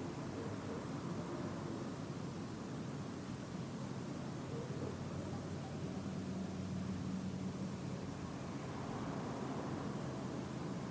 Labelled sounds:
Tawny Owl (Strix aluco)
- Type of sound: call